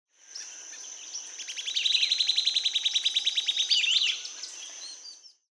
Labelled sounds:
Guianan Woodcreeper (Lepidocolaptes albolineatus)
- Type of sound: song
- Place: ZF2 km 34, 80km north of Manaus, Brazil
- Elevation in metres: 110
- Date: 2014-07-21 07:30